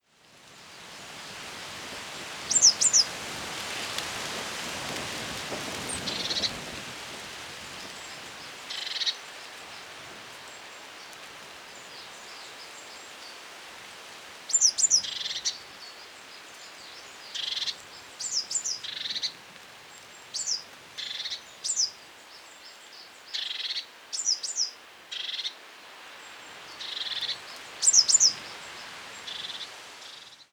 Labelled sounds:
African Blue Tit (Cyanistes teneriffae)
- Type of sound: alarm call
- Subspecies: ultramarinus
- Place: Ain Soltane, Ghardimaou, El Tarf, Tunisia
- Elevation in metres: 1000
- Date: 2015-05-15 10:00